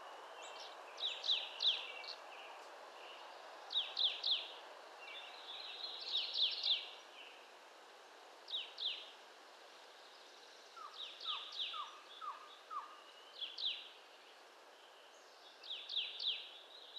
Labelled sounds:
Olive Warbler (Peucedramus taeniatus)